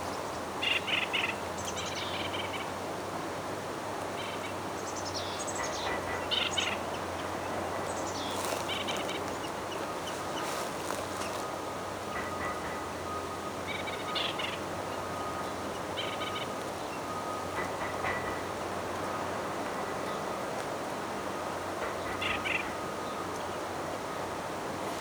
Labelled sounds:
White-breasted Nuthatch (Sitta carolinensis)
- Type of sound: call
- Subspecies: nelsoni
- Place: Round Mountain, Larimer County, Colorado, United States
- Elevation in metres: 2000
- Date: 2018-10-20 08:30
- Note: Unmodified recording of two birds, in Ponderosa Pines